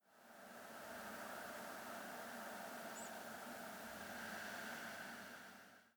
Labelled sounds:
Hawfinch (Coccothraustes coccothraustes)
- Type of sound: flight call
- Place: Tychy Hetmańska (near Tychy), Tychy, śląskie, Poland
- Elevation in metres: 260
- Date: 2019-10-14 04:16